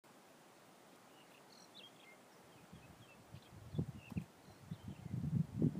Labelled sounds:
Blue Rock Thrush (Monticola solitarius)
- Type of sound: song
- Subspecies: solitarius
- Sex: male
- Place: Lampedusa, Sicily, Italy
- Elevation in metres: 20
- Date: 2017-10-27 11:00